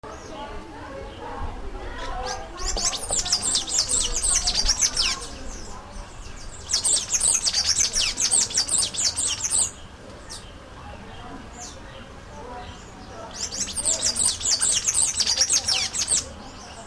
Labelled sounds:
Palm Tanager (Thraupis palmarum)
- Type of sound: vocalizacao
- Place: Caldazinha, Goiás, Brazil
- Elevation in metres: 790
- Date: 2007-06-30 09:30
- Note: Casal vocalizando no quintal de uma fazenda, aninhados numa palmeira ás margens do Rio Caldas